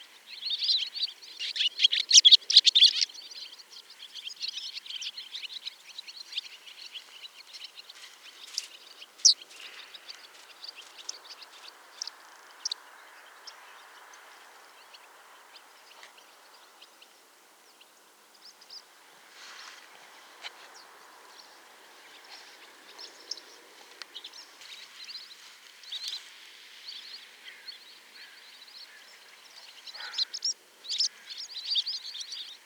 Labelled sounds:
Barn Swallow (Hirundo rustica)
- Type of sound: call, flight call, song
- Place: Buc, Yvelines, Île-de-France, France
- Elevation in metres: 150
- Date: 2019-09-01 07:00